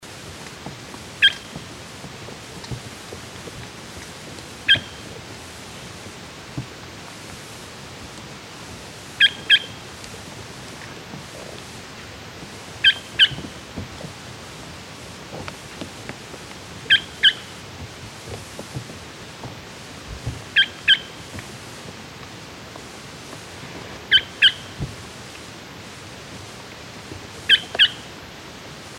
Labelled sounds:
Zimmer's Tapaculo (Scytalopus zimmeri)
- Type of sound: call
- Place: Chuquisaca: Portillo, Bolivia
- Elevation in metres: 3000
- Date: 1995-04-09
- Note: Ref.: NK CXIB 474-493. In an alder thicket